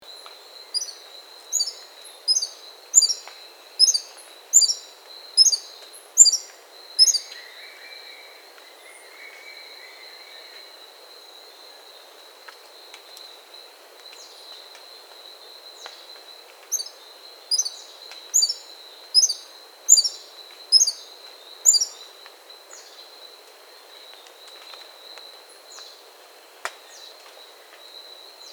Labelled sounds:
Streak-necked Flycatcher (Mionectes striaticollis)
- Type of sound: song
- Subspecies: columbianus
- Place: Cabañas San Isidro, Cosanga, Napo, Ecuador
- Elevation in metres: 2100
- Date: 2008-01-18 07:30